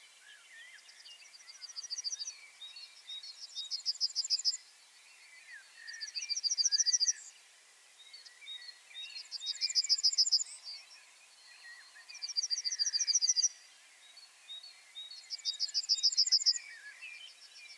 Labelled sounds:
Yellowhammer (Emberiza citrinella)
- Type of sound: song, short song
- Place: Hov, Uppsala, Uppsala län, Sweden
- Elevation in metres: 30
- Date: 2023-05-08 03:57